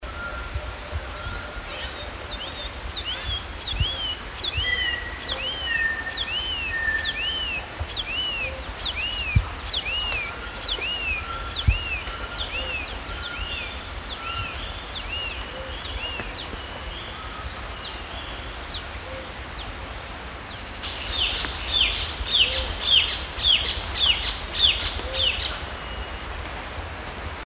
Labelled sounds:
Makira Cicadabird (Edolisoma salomonis)
- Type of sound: song
- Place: lower Baranaigasi Ridge, Makira, Solomon Islands
- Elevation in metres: 350
- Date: 2006-12-08 10:00
- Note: Tape ref. A 319-321, 330-332